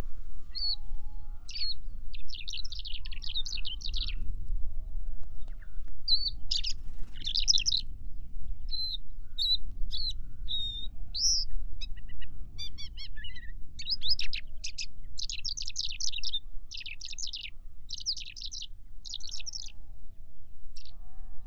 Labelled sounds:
Asian Short-toed Lark (Alaudala cheleensis)
- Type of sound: call, flight call, song
- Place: Högönö-Taranaiin-Hüree, Rashaant, Bulgan, Mongolia
- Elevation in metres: 1300
- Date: 2023-06-01 15:35